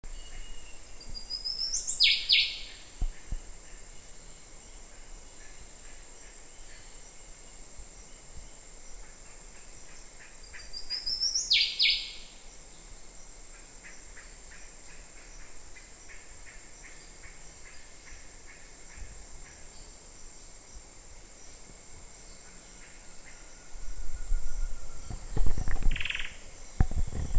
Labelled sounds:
Bay Wren (Cantorchilus nigricapillus)
- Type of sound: call, song
- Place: San Francisco, Antioquia (Reserva Río Claro), Colombia
- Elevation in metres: 320
- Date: 2019-01-29 08:30